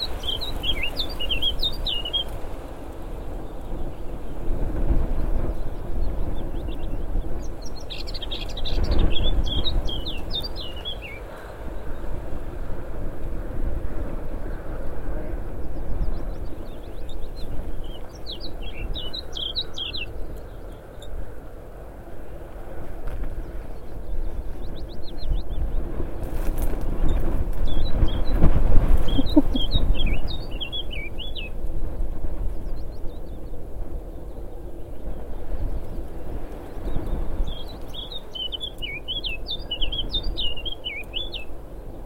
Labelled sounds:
Eurasian Blackcap (Sylvia atricapilla)
- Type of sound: song